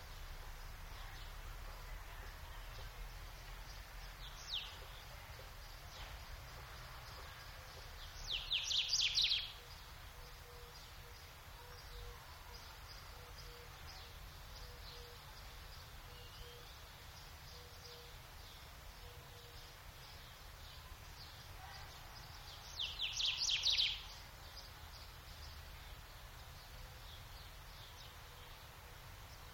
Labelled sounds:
House Bunting (Emberiza sahari)
- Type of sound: song